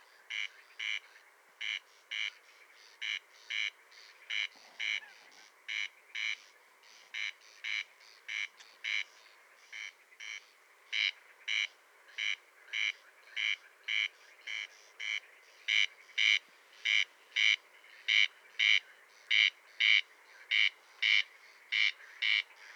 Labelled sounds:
Corn Crake (Crex crex)
- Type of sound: song